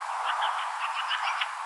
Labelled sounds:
Fieldfare (Turdus pilaris)
- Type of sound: call
- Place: Siebentischwald, Augsburg, Bavarian Swabia, Bavaria, Germany
- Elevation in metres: 500
- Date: 2014-11-21 07:30
- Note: -call, 'frightend-awaked' before dawn in mixed forest -- sound wa trapped